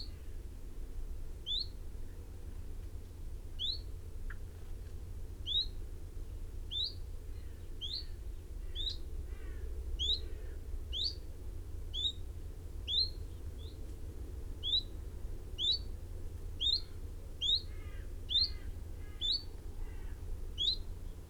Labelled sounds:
Common Chiffchaff (Phylloscopus collybita)
- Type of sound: call